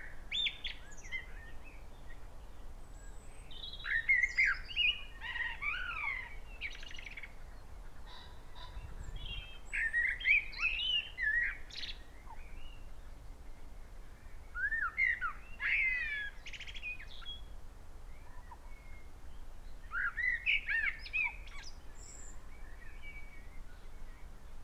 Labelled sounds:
Common Blackbird (Turdus merula)
- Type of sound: song